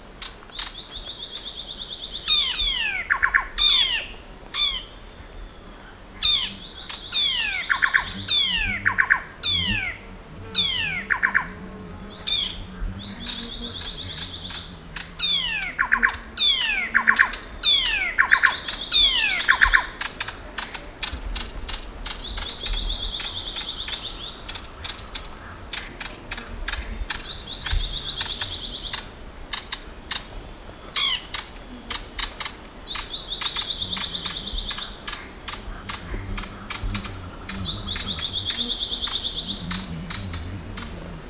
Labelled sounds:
Moustached Wren (Pheugopedius genibarbis)
- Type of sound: call
- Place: Noel Kempff Mercado National Park, Los Fierros, Bolivia
- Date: 2002-10-29 05:50
- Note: Perch height 3 m. Distance to mike: 7 m. Response to playback. Bird approached on playback. brief duet plus alarm calls . Habitat: Evergreen lowland forest, Terra firme forest. Ref: NKM02A77